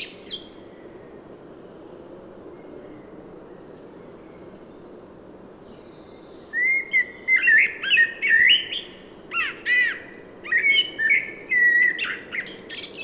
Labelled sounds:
Common Blackbird (Turdus merula)
- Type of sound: song